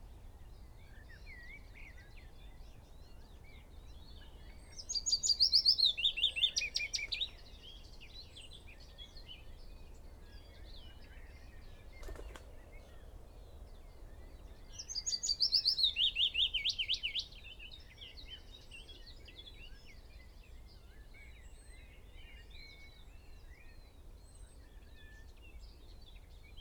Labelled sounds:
Willow Warbler (Phylloscopus trochilus)
- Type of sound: song